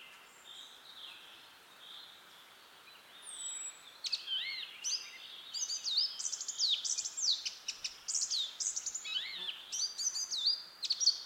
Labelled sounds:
Eurasian Blackcap (Sylvia atricapilla)
- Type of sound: song